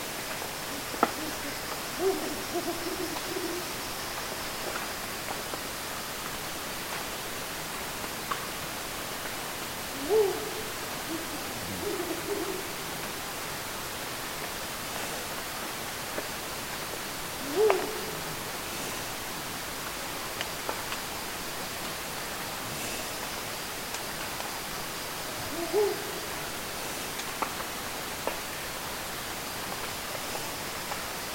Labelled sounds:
African Wood Owl (Strix woodfordii)
- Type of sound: call